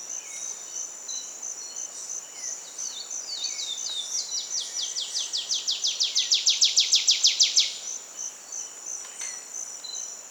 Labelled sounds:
Buff-rumped Warbler (Myiothlypis fulvicauda)
- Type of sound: song